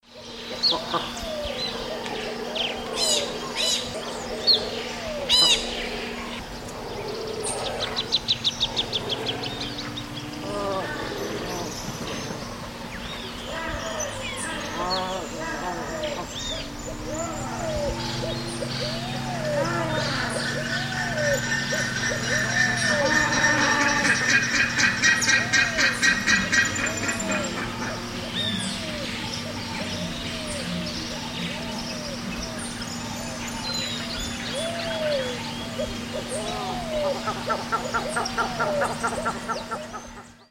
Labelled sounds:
Pale-vented Pigeon (Patagioenas cayennensis)
- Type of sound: song
- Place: Los Llanos, Apure, Venezuela
- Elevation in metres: 90
- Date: 2010-02-01 00:00